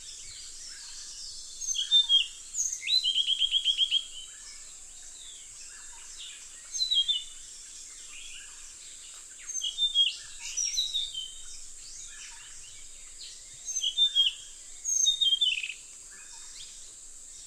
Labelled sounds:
Blue-throated Blue Flycatcher (Cyornis rubeculoides)
- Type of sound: song
- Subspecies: rubeculoides
- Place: Jim Corbett National Park, Nainital, Uttarakhand, India
- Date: 1997-06-03 07:00